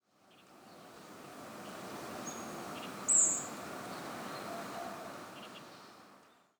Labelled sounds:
Olive-backed Pipit (Anthus hodgsoni)
- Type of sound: call, flight call
- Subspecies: hodgsoni
- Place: Tianlin Community, Shanghai, China
- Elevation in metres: 10
- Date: 2022-12-03 08:18